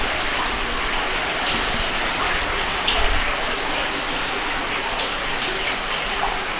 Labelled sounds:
White-rumped Swiftlet (Aerodramus spodiopygius)
- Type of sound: call
- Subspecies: reichenowi
- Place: Aketatagapa Cave, Rotokas, Autonomous Region of Bougainville, Papua New Guinea
- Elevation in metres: 1100
- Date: 2014-06-01 09:00
- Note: This species was observed nesting in a cave through which drained an ephemeral stream which unfortunately was flowing quite noisily in this cut. The clicking sounds is an echolocation call used in the darkness of the cave. The bird approached the nest but was disturbed by our presence and left. It is tentatively identified as spodiopygius until I can compare photo with both spodiopygius and orientalis specimens